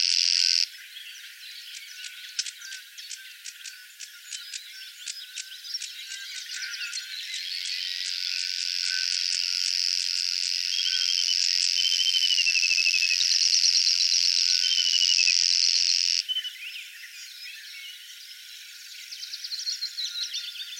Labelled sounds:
Savi's Warbler (Locustella luscinioides)
- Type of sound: aberrant song